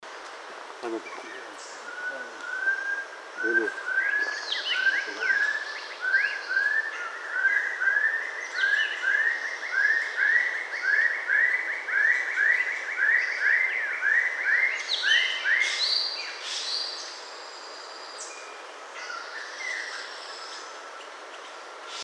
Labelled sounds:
Hill Partridge (Arborophila torqueola)
- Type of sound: call
- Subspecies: torqueola
- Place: Yongkala side-valley, Bhutan
- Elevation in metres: 1500
- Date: 2019-11-16 06:53